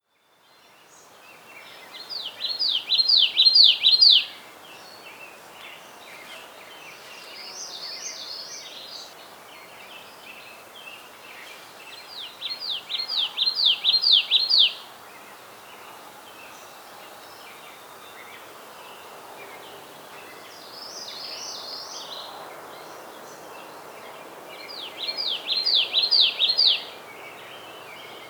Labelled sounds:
Common Yellowthroat (Geothlypis trichas)
- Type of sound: song
- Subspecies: trichas
- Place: Nelson Lake Marsh Reserve, Kane County, Illinois, United States
- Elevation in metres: 220
- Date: 2017-06-13 13:22